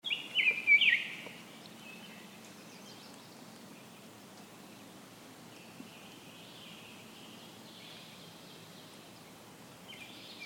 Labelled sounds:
Ovenbird (Seiurus aurocapilla)
- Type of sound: song
- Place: Caroline (near Brooktondale), Tompkins County, New York, United States
- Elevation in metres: 460
- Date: 2019-06-07 09:00